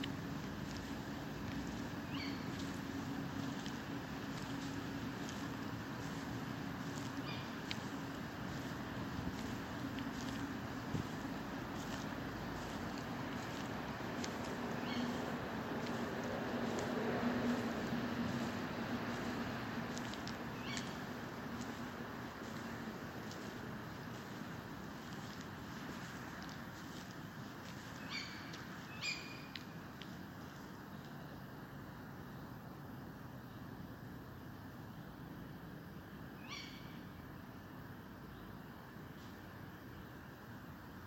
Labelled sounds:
Tawny Owl (Strix aluco)
- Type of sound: call